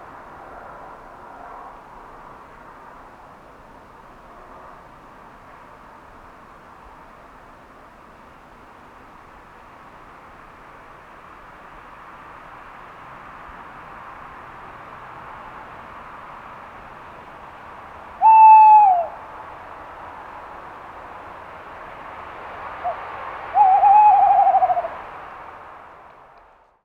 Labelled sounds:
Tawny Owl (Strix aluco)
- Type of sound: song